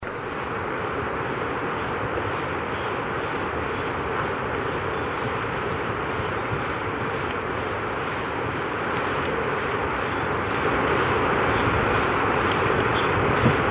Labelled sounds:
Andean Emerald (Uranomitra franciae)
- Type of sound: song
- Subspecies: viridiceps
- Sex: male
- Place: Pichincha: ridge between Río Mindo and Río Nambillo, 3 km SE Mindo, Ecuador
- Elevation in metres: 1620
- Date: 1997-05-28 10:20